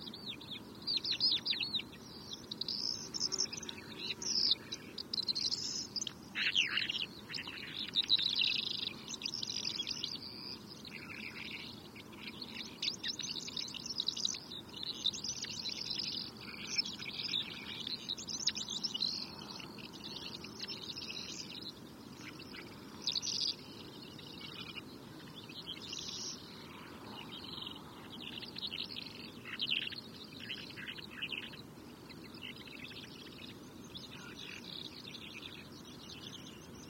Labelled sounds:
Calandra Lark (Melanocorypha calandra)
- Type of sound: song